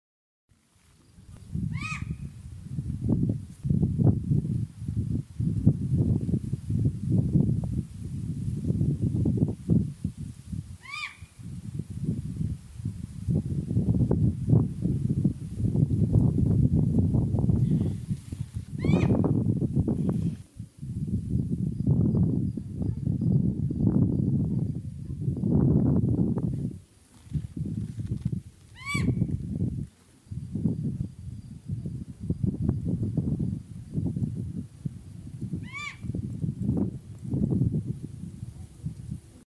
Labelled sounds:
Stygian Owl (Asio stygius)
- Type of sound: song
- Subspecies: robustus
- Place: Catacocha, Loja, Ecuador
- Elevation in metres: 1800
- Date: 2018-12-01 21:00